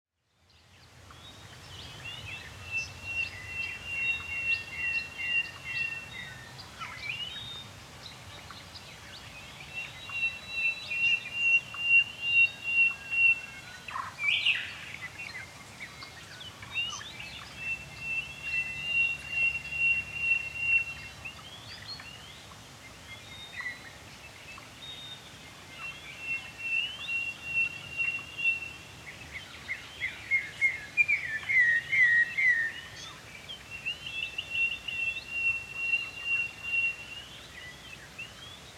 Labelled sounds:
Chestnut Quail-thrush (Cinclosoma castanotum)
- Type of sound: song
- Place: Nombinnie Nature Reserve, New South Wales, Australia
- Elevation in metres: 160
- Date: 2021-10-08 07:30